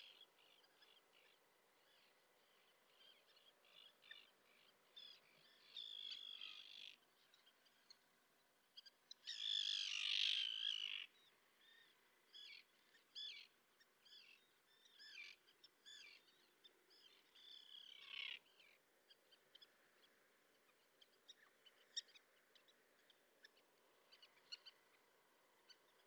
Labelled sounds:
Common Tern (Sterna hirundo)
- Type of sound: call